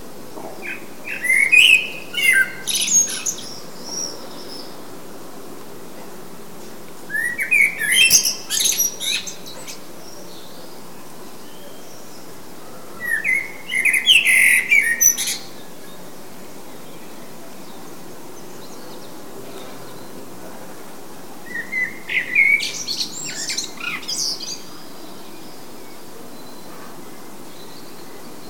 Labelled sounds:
Common Blackbird (Turdus merula)
- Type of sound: song